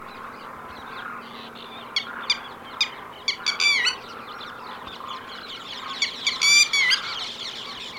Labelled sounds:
Red-wattled Lapwing (Vanellus indicus)
- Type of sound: call
- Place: Rann Riders, India
- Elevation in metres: 30
- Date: 2012-02-25 07:15
- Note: Two birds in field next to resort